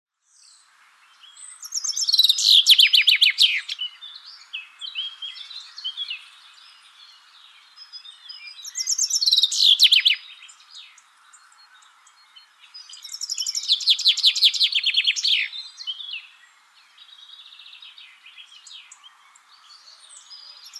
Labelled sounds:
Common Chaffinch (Fringilla coelebs)
- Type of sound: song
- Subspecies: coelebs
- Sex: male
- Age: adult
- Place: Trebišov, Košický kraj, Slovakia
- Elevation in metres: 110
- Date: 2019-04-15 14:00